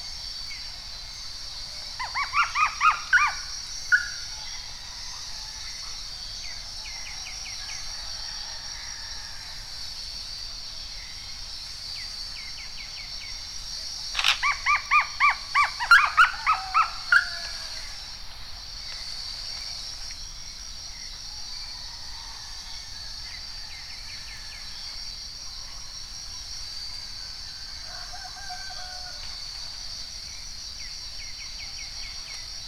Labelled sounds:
Short-tailed Nighthawk (Lurocalis semitorquatus)
- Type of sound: song